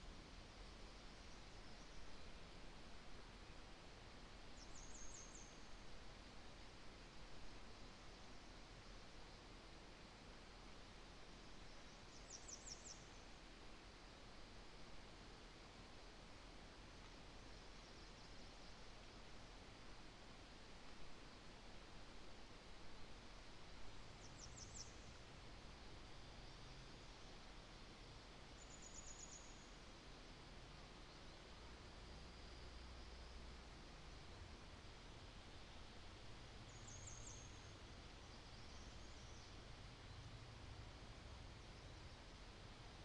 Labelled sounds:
Grey Wagtail (Motacilla cinerea)
- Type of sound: song